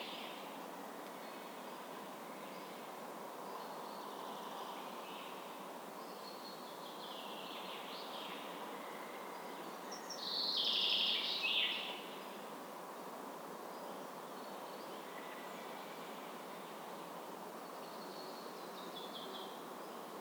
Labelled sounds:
Common Chaffinch (Fringilla coelebs)